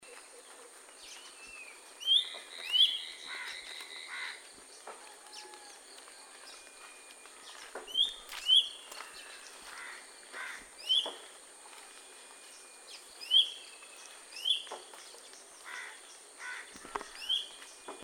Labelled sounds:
Jerdon's Leafbird (Chloropsis jerdoni)
- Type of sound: song
- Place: Cotarli, Sanguem, South Goa, Goa, India
- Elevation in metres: 20
- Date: 2015-08-09 08:00